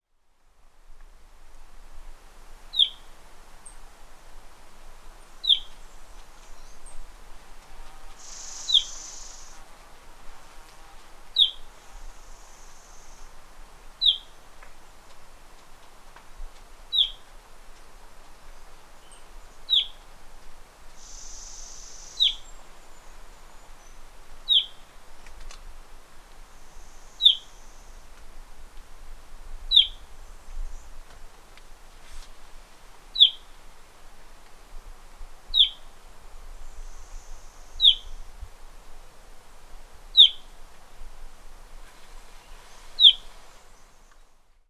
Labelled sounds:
Slaty-crowned Antpitta (Grallaricula nana)
- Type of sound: call
- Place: La Mesenia, Colombia
- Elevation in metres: 2600